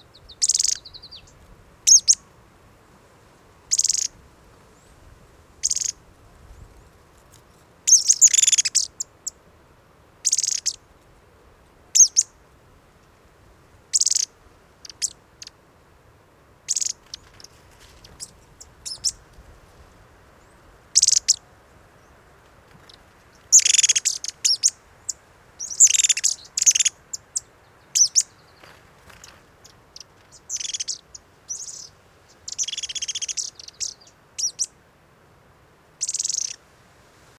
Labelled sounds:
Agile Tit-Tyrant (Uromyias agilis)
- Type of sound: call